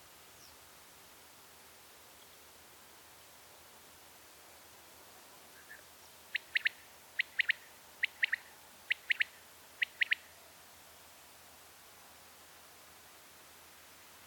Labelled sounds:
Common Quail (Coturnix coturnix)
- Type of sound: song